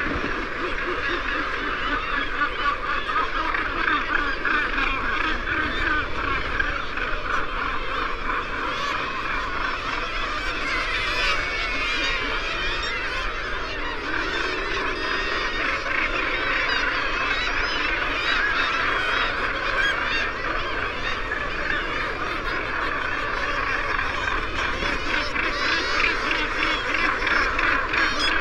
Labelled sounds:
Black-legged Kittiwake (Rissa tridactyla)